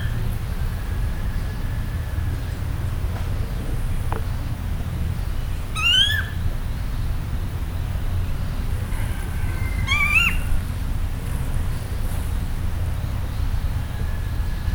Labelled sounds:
Clay-colored Thrush (Turdus grayi)
- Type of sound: call